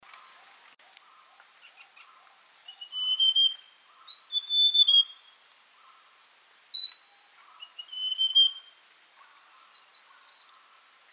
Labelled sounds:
Mountain Tailorbird (Phyllergates cucullatus)
- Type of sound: song
- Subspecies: malayanus
- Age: adult
- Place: Hulu Selangor District, Selangor, Malaysia
- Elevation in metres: 1700
- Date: 2020-01-25 08:59